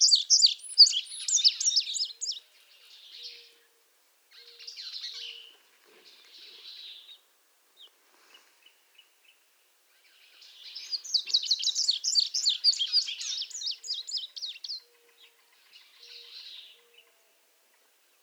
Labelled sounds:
Indigo Bunting (Passerina cyanea)